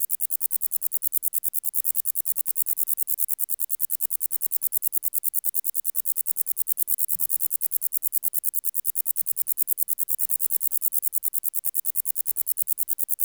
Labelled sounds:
Croatian Meadow Bush-cricket (Bicolorana kraussi)
- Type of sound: calling song